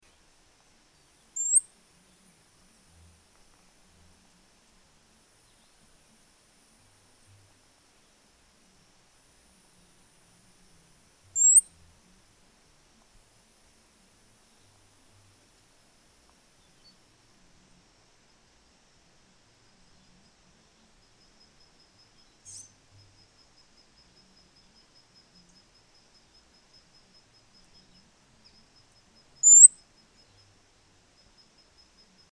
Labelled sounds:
Black-chested Fruiteater (Pipreola lubomirskii)
- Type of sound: call
- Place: Chinapintza, Cordillera del Condor, Zamora-Chinchipe, Ecuador
- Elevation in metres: 1700
- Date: 2012-04-07 16:20
- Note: response to playback from a male bird foraging at the edge of somewhat stunted forest